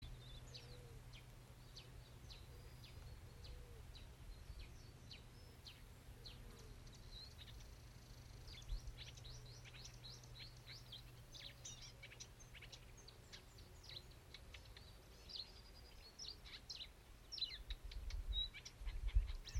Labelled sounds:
Marsh Warbler (Acrocephalus palustris)
- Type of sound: song
- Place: Strängnäs Municipality, Södermanlands län, Sweden
- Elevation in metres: 10
- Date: 2019-07-06 07:35